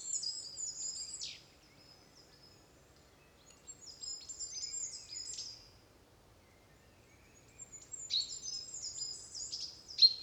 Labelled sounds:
Common Chaffinch (Fringilla coelebs)
- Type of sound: call